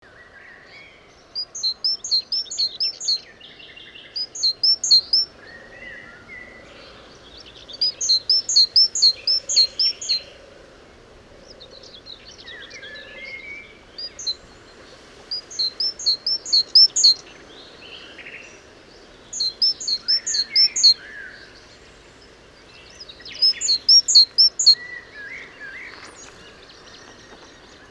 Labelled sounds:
Great Tit (Parus major)
- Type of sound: song
- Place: Mézières-en-Brenne, Indre, Centre, France
- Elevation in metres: 90
- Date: 2013-06-11 15:30